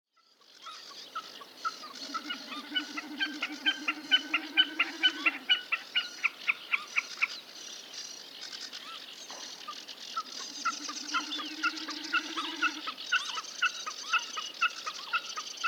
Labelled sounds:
Common Snipe (Gallinago gallinago)
- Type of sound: drumming, song
- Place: Sala Municipality, Västmanland County, Sweden
- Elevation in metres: 60
- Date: 2022-06-05 04:00